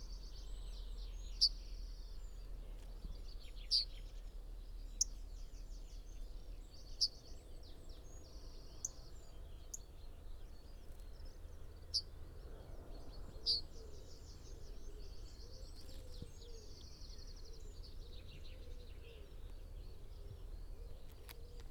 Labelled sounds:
Yellowhammer (Emberiza citrinella)
- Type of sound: call